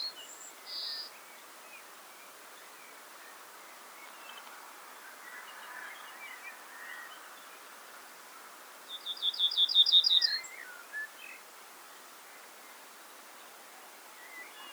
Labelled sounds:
Yellowhammer (Emberiza citrinella)
- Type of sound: song